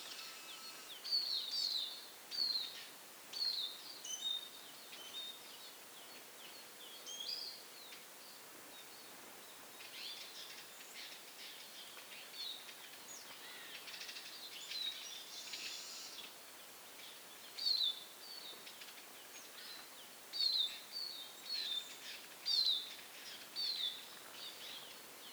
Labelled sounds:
Eurasian Siskin (Spinus spinus)